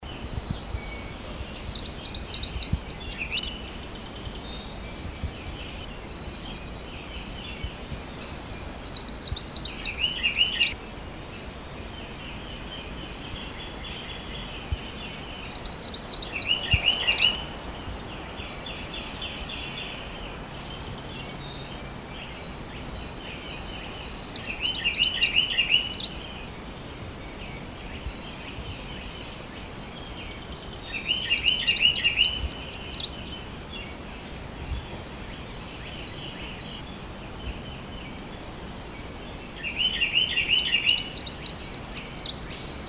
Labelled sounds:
Northern Parula (Setophaga americana)
- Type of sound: song
- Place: Sharp's Ridge Memorial Park, Knoxville, Tennessee, United States
- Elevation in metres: 200
- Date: 2009-04-28